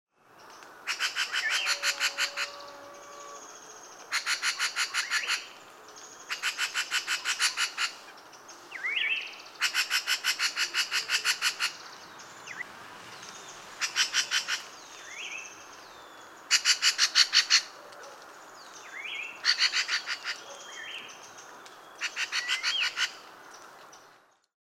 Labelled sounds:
Rusty-cheeked Scimitar Babbler (Erythrogenys erythrogenys)